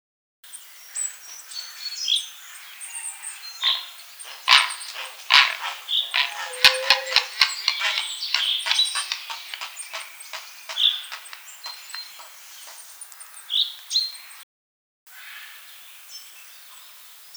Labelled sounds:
Grey Heron (Ardea cinerea)
- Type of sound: call
- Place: Grünsink (near Hofstetten), Landsberg am Lech, Oberbayern, Bayern, Germany
- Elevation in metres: 650
- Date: 2016-03-10 09:11